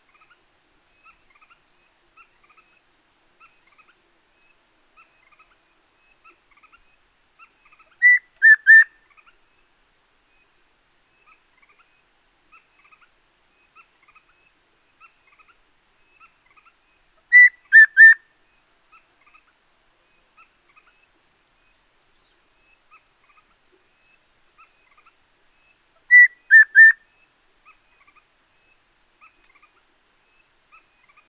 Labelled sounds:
Bay Antpitta (Grallaria capitalis)
- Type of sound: song